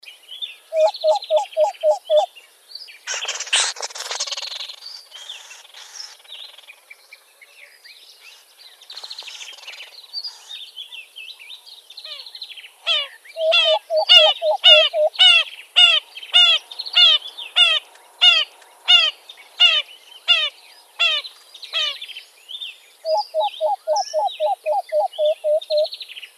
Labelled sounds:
Acacia Pied Barbet (Tricholaema leucomelas)
- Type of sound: alarm call, duet
- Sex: female, male
- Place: Exact location unknown - Eastern Cape, South Africa
- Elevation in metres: 250
- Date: 1964-04-14 09:30